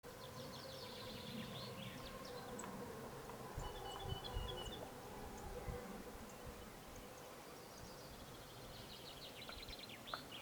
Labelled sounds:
Krüper's Nuthatch (Sitta krueperi)
- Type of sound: call
- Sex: male
- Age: adult
- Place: Korkuteli, Antalya, Turkey
- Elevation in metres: 1900
- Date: 2023-05-09 10:00